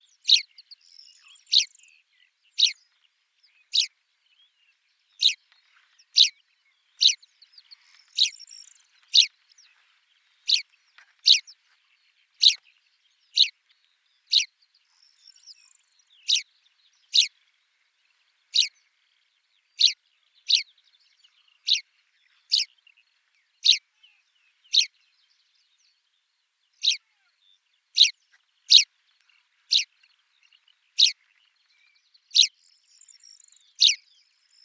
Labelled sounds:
Spanish Sparrow (Passer hispaniolensis)
- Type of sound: call
- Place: Izvoarele, Comuna Izvoarele, Județul Tulcea, Romania
- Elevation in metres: 170
- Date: 2014-05-04 17:00